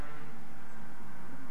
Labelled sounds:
European Robin (Erithacus rubecula)
- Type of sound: nocturnal flight call
- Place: Saint-Vincent-sur-Jard, Vendée, Pays de la Loire, France
- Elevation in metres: 10
- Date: 2020-08-05 00:10
- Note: High pass filter 220 Hz Pre-Amp 26 dB Gain 16 dB